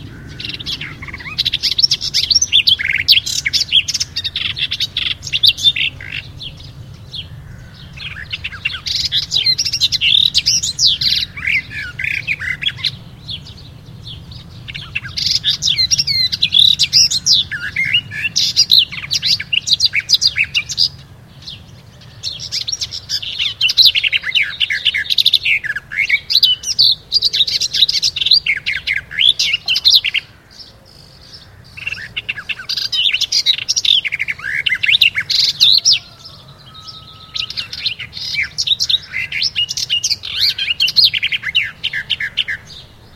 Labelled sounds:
Garden Warbler (Sylvia borin)
- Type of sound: song